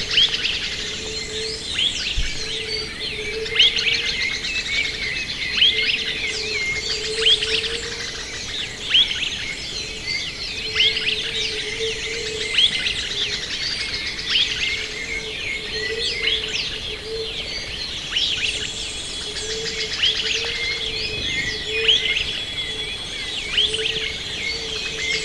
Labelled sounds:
Streaked Flycatcher (Myiodynastes maculatus)
- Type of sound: dawn song